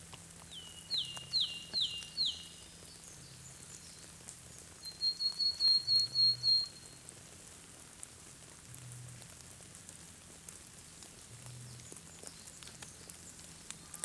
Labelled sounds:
Willow Tit (Poecile montanus)